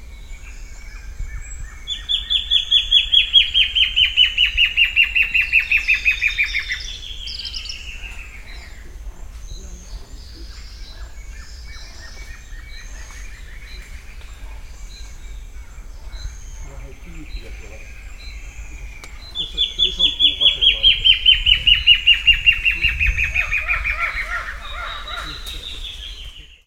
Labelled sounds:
Ash-breasted Antbird (Myrmoborus lugubris)
- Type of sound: song